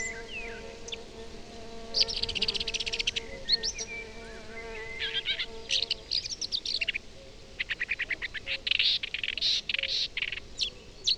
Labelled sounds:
Red-backed Shrike (Lanius collurio)
- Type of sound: song